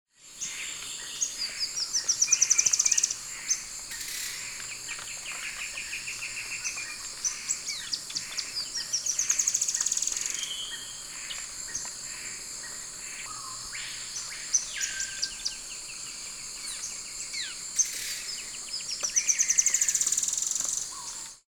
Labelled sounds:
Chestnut-shouldered Antwren (Euchrepomis humeralis)
- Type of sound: song
- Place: Yasuní Research Station, Parque Nacional Yasuní, Orellana, Ecuador
- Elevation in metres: 280
- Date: 2011-01-12 8:00